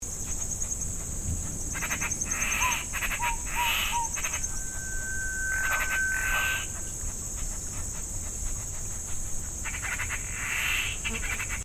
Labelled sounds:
Rail-babbler (Eupetes macrocerus)
- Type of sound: call
- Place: Panti Bird Sanctuary, Johor, Malaysia
- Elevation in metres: 100
- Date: 2009-12-19 10:00